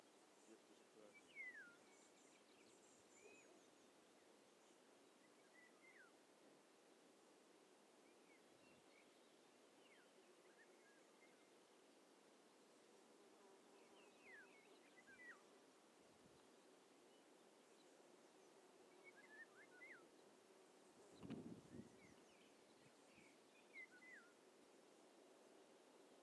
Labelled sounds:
Eurasian Golden Oriole (Oriolus oriolus)
- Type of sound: song
- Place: Leusden, Leusden, Utrecht, Netherlands
- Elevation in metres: 10
- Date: 2020-05-31 08:30